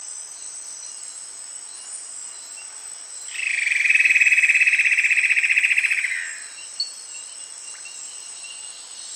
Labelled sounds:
Cinnamon-throated Woodcreeper (Dendrexetastes rufigula)
- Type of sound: song
- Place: Montsinéry-Tonnegrande, Port-Inini, French Guiana
- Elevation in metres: 10
- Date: 2018-11-01 18:00